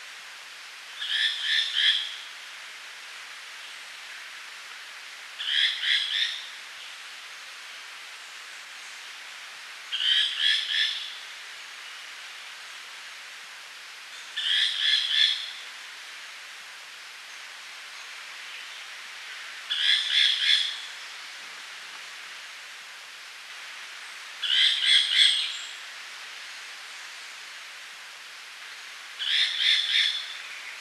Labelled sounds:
Pernambuco Foliage-gleaner (Automolus lammi)
- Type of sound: song